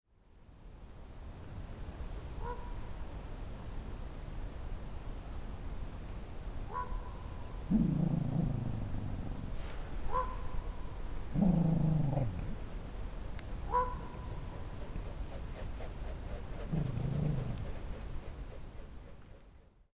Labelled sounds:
Northern Raven (Corvus corax)
- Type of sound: flight call
- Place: Naturpark Stromberg-Heuchelberg, Baden-Württemberg, Germany
- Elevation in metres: 400
- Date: 2016-01-09
- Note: Two Ravens flying close side by side low over mixed forest. Background: my dog growling at whatever. Sunset